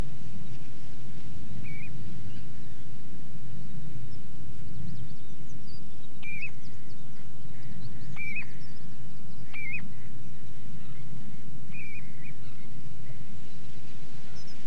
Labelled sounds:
Common Ringed Plover (Charadrius hiaticula)
- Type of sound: flight call
- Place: Carne, Wexford, County Wexford, Ireland
- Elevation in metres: 0
- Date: 2022-07-26 07:00